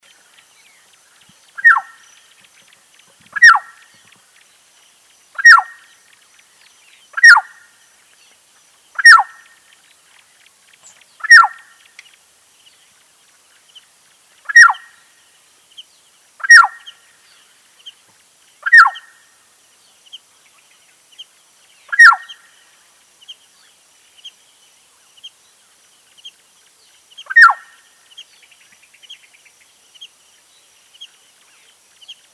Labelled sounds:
Black-headed Oriole (Oriolus larvatus)
- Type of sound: song
- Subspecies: rolleti
- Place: Negele on road to Liben Plains, Ruspoli Turaco Site, Ethiopia
- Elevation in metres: 1600
- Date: 2011-11-10 06:31
- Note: Ssp by virtue of HBW, not by field marks